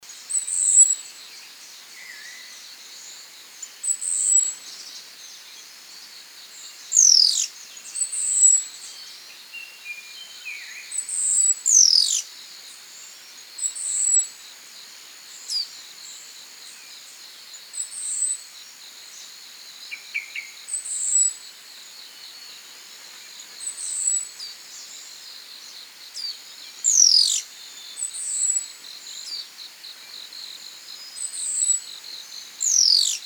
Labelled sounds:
Long-tailed Bush Warbler (Locustella caudata)
- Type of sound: call, song
- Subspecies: unknown
- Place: New Bataan, Compostela Valley, Davao Region, Philippines
- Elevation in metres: 1300
- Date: 2020-02-15 06:52